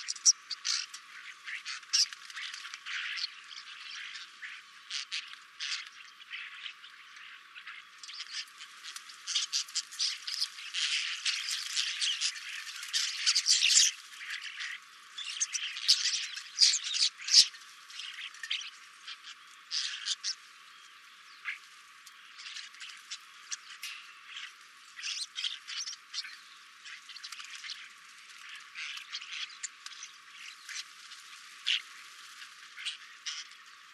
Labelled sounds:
Common Starling (Sturnus vulgaris)
- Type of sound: call